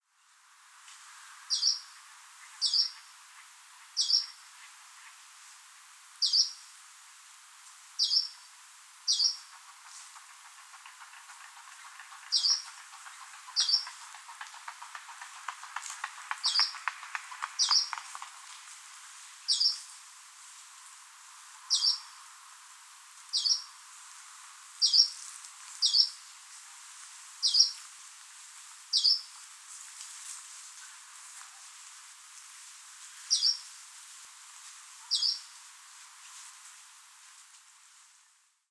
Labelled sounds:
Hume's Leaf Warbler (Phylloscopus humei)
- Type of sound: call
- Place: Viverone (near Masseria-comuna), Provincia di Biella, Piemonte, Italy
- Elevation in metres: 240
- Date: 2022-01-15 13:24